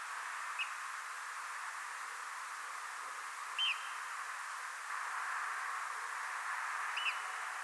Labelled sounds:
Eurasian Oystercatcher (Haematopus ostralegus)
- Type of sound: flight call
- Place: Maarn, Utrechtse Heuvelrug, Utrecht, Netherlands
- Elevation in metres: 10
- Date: 2018-03-06 23:00